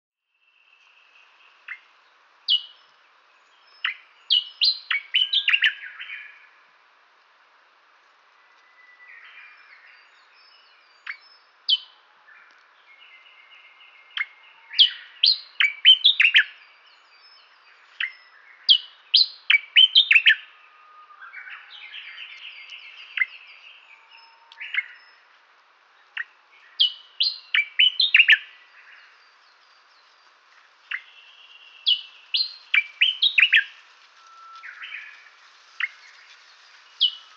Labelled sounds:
Sakhalin Grasshopper Warbler (Helopsaltes amnicola)
- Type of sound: song
- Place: Oketo Lake forest, Hokkaido, Japan
- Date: 2015-06-02 6:00